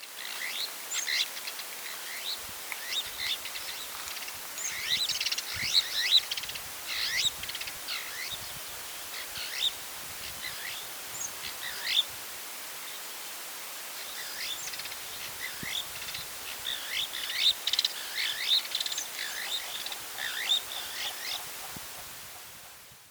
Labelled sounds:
White-crowned Starling (Lamprotornis albicapillus)
- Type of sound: call
- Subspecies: albicapillus
- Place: Qori Jabley area, Woqooyi Galbeed, Somaliland, Somalia
- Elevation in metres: 1100
- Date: 2014-04-04 12:30
- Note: About 5 birds calling, after landing in an acacia tree; coordinates approximate